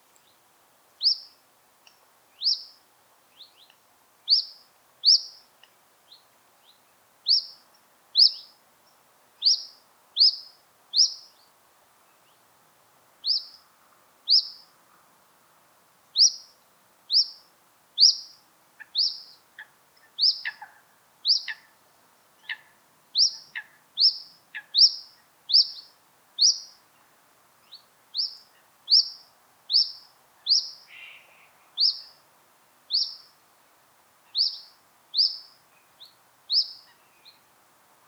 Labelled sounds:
Common Chiffchaff (Phylloscopus collybita)
- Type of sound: call
- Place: Quinta do Conde, Sesimbra, Setúbal, Portugal
- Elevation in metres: 20
- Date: 2023-12-10 13:30